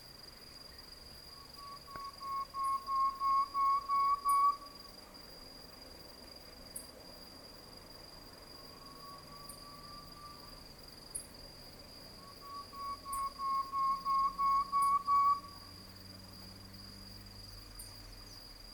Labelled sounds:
Tepui Antpitta (Myrmothera simplex)
- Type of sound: song
- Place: KM748, Troncal 10, Sierra de Lema, Bolívar, Venezuela
- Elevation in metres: 1400
- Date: 2013-02-08 17:14